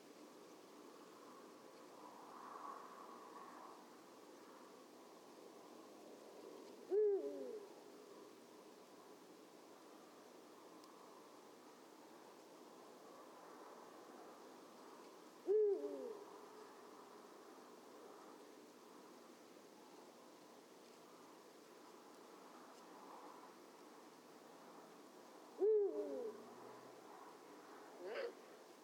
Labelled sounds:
Eurasian Eagle-Owl (Bubo bubo)
- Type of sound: song